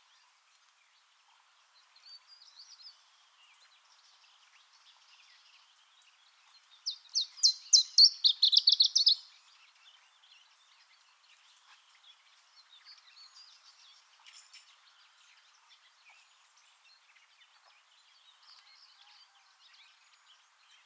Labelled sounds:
Iberian Chiffchaff (Phylloscopus ibericus)
- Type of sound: song